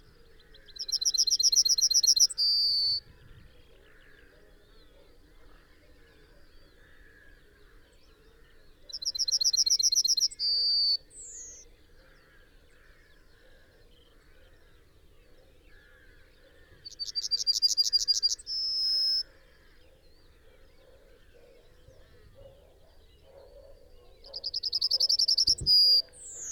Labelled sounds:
Yellowhammer (Emberiza citrinella)
- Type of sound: song